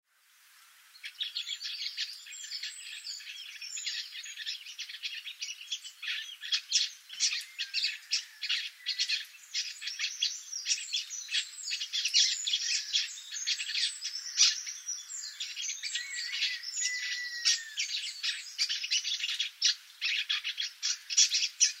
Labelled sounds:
Eurasian Reed Warbler (Acrocephalus scirpaceus)
- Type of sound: Subsong
- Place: Buytenpark, Zoetermeer, ZH, Netherlands
- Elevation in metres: -5
- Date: 2012-07-25 05:40
- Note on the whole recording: I have never heard this before and it also is new to XC. Bird seen for a short time. Around 1:10 some normal Reed Warbler calls. Recording distance loudest parts less than 2m. Bird was moving around over short distances in bushes along a ditch with reeds, probably foraging. Probably the same as XC106114 . Recording 50% amplified. [52.069, 4.450]